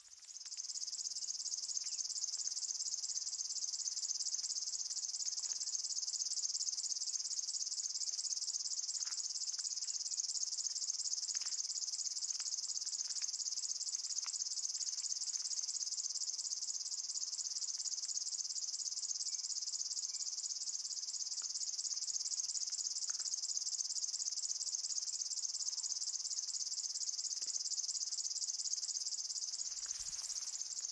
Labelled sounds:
River Warbler (Locustella fluviatilis)
- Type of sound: song
- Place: Herrebrotippen, Norrköping municipality, Östergötland county, Sweden
- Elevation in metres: 30
- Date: 2019-06-08 23:00